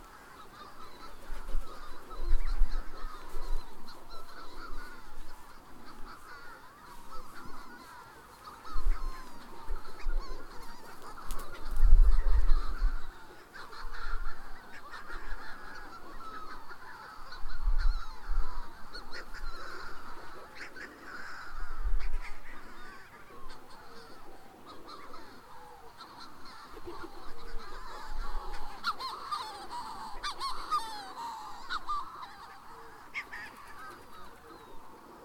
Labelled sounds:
Manx Shearwater (Puffinus puffinus)
- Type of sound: call, flight call, nocturnal flight call
- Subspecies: puffinus
- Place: Isle of Rum, Scotland, United Kingdom
- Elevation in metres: 650
- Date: 2020-07-24 00:00
- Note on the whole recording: Calls from the colony on Hallival Isle of Rum. Flight calls of birds coming into the colony at night. Possibly faint calls audible from within nearby burrows